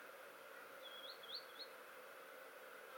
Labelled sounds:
Green Sandpiper (Tringa ochropus)
- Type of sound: nocturnal flight call
- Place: Baix Llobregat (near El Prat de Llobregat), Barcelona, Catalunya, Spain
- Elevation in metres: 0
- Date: 2019-10-20 3:00